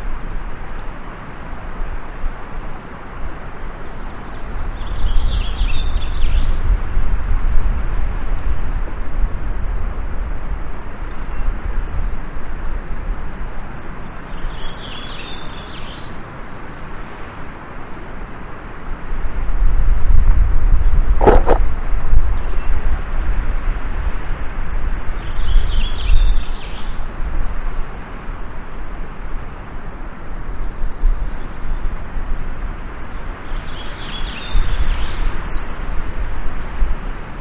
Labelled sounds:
Hermit Warbler (Setophaga occidentalis)
- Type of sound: song